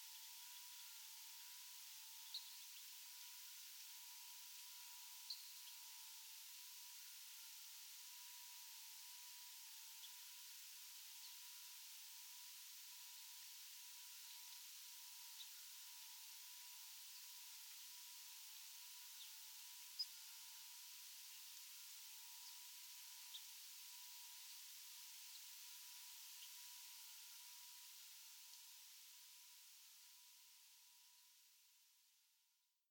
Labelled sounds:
Ortolan Bunting (Emberiza hortulana)
- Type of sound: nocturnal flight call